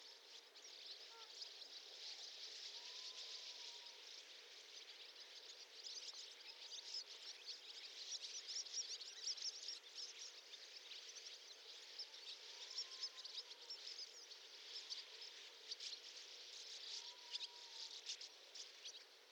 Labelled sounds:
Sand Martin (Riparia riparia)
- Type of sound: flight call
- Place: Tacumshin Lake (East End), County Wexford, Ireland
- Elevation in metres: 0
- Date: 2022-07-09 21:30
- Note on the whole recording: Calls from several thousand birds circling over a reedbed, preparing to go to roost